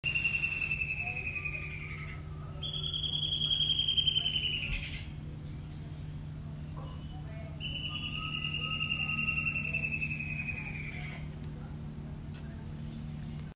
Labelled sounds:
White-browed Antbird (Myrmoborus leucophrys)
- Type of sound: song
- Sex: male
- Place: Centro de Investigación y Conservación de Río Los Amigos (CICRA), Peru
- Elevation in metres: 260
- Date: 2018-05-18 08:00